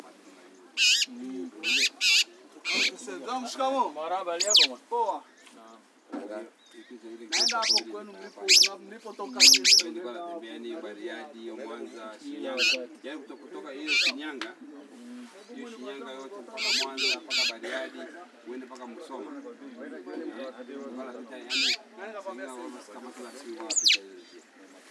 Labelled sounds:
Rufous-tailed Weaver (Histurgops ruficauda)
- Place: Mti Mmoja, Ngorongoro, Arusha Region, Tanzania
- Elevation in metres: 1700
- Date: 2023-04-27 09:30